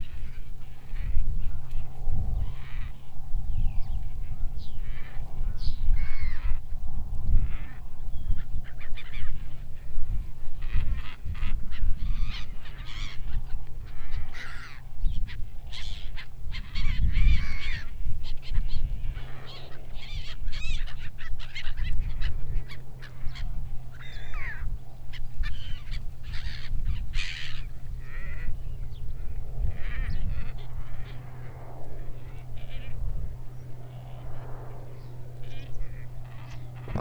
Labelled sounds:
Glossy Ibis (Plegadis falcinellus)
- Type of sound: call
- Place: Cabo Espichel, Portugal
- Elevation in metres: 130
- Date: 2022-12-02 11:29